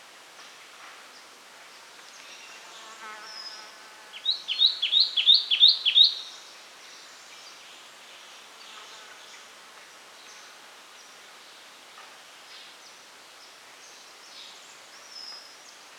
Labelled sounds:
Black-eared Shrike-babbler (Pteruthius melanotis)
- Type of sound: song